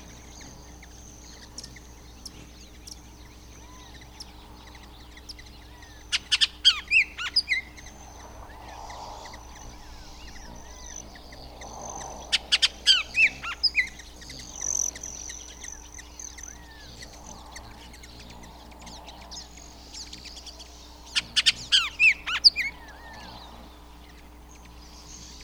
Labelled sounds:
Bullock's Oriole (Icterus bullockii)